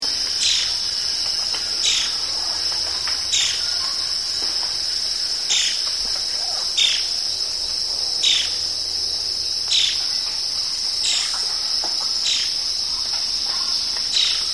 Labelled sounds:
Southern Chestnut-tailed Antbird (Sciaphylax hemimelaena)
- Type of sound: alarm call
- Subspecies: hemimelaena
- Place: Sajta, Cochabamba, Bolivia
- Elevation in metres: 250
- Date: 1994-11-30 8:00